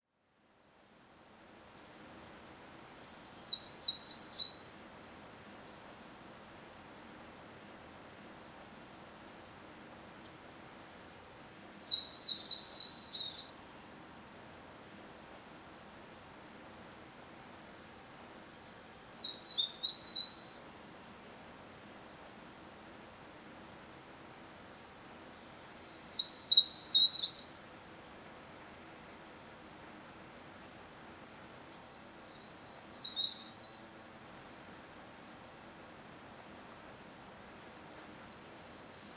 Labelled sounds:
Verditer Flycatcher (Eumyias thalassinus)
- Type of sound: song
- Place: Wu Wei Temple, Dali, Yunnan, China
- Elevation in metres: 2300
- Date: 2023-07-15 15:12